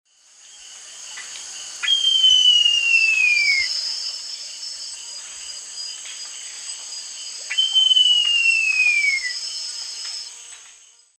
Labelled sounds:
Fulvous Antshrike (Frederickena fulva)
- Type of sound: alarm call
- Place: Sucumbíos: 'La Selva Jungle Lodge', n bank Río Napo, Ecuador
- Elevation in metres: 220